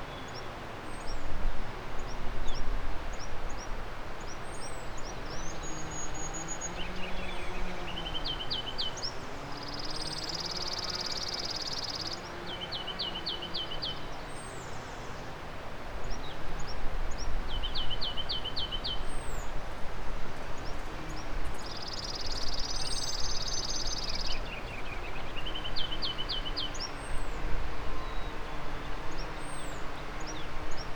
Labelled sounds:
Chipping Sparrow (Spizella passerina)
- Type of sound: song